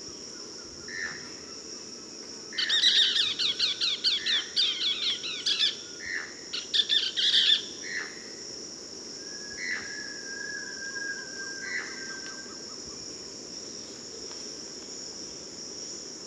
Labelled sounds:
Dusky-chested Flycatcher (Myiozetetes luteiventris)